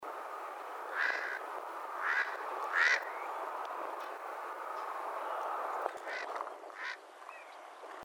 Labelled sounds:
Chihuahuan Raven (Corvus cryptoleucus)
- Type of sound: call
- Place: Holly Beach, Cameron, Louisiana, United States
- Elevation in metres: 0
- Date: 2008-04-12 16:30